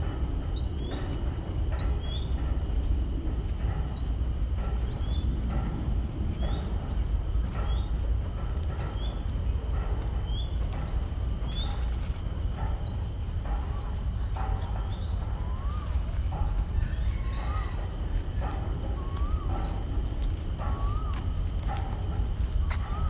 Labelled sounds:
Crested Goshawk (Accipiter trivirgatus)
- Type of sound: call
- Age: juvenile
- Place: Pasir Ris Park, Singapore
- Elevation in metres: 10
- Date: 2022-03-18 10:00